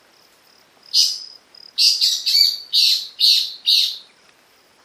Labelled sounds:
Pale-browed Treehunter (Cichlocolaptes leucophrus)
- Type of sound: song
- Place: Antonina, Parana Pousada Vila Flor Sede Orninthos, Brazil
- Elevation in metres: 70
- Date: 2019-04-18 8:38